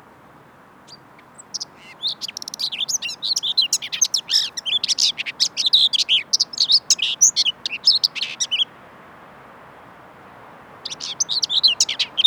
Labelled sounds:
Common Whitethroat (Curruca communis)
- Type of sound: song
- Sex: male
- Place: Turku, Varsinais-Suomi, Finland
- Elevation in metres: 10
- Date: 2023-05-22 20:30